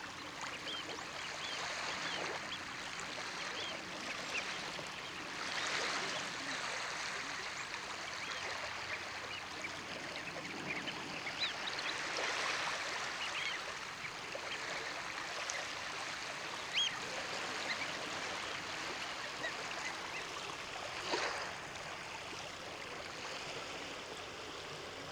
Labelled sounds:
Eurasian Oystercatcher (Haematopus ostralegus)
- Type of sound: flight call